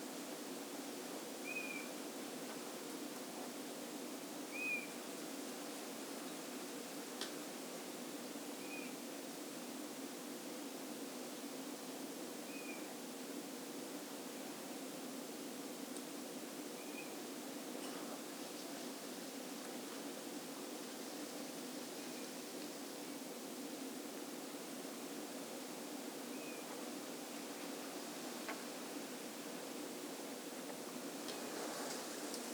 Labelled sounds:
European Golden Plover (Pluvialis apricaria)